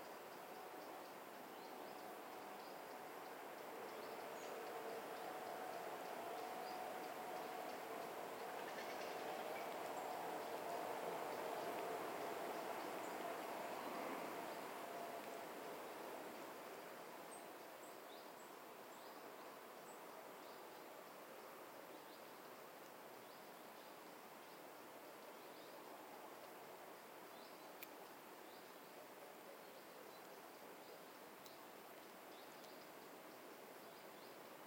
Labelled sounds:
Fieldfare (Turdus pilaris)